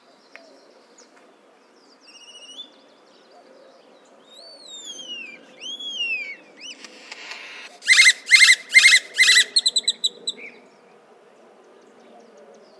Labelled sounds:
Great-tailed Grackle (Quiscalus mexicanus)
- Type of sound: song
- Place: Butcher Jones Rec Site, Lake Saguaro, Maricopa County, Arizona, United States
- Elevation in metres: 460
- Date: 2015-04-28 10:40
- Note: Mesquite Bosque/picnic area. Displaying to a female. High pass filter ran and amplified. Same individual as XC284042 and XC284045